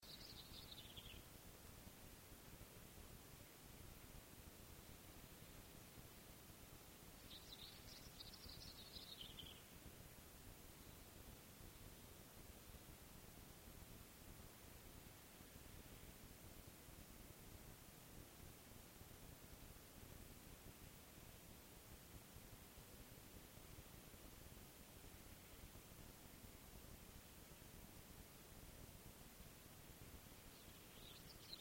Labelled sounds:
Cape Grassbird (Sphenoeacus afer)
- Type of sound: song
- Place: Greater Hermanus (near Pringle Bay), Overberg DC, Western Cape, South Africa
- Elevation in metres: 40
- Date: 2013-06-15 17:30